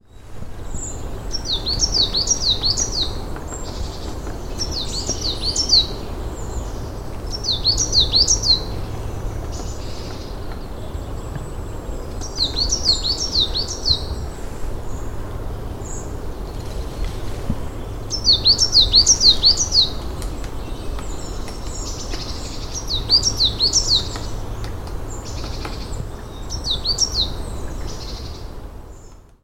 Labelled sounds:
Coal Tit (Periparus ater)
- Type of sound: song
- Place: Castricum, Castricum, Noord-Holland, Netherlands
- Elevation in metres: 20
- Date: 2021-02-21 08:30